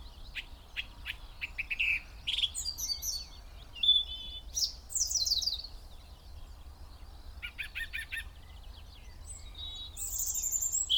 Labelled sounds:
Song Thrush (Turdus philomelos)
- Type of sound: song